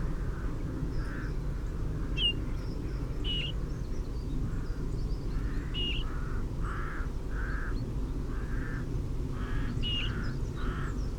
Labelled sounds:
Eurasian Bullfinch (Pyrrhula pyrrhula)
- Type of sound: call